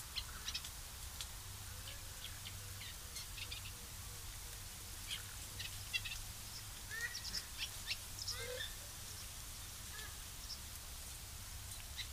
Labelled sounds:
African Reed Warbler (Acrocephalus baeticatus)